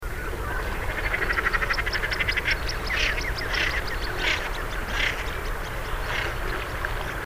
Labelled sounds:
Common Shelduck (Tadorna tadorna)
- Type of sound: song
- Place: Estonia, Baltic Sea near Merikula
- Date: 2010-04-30 11:30
- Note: song and probably voice of female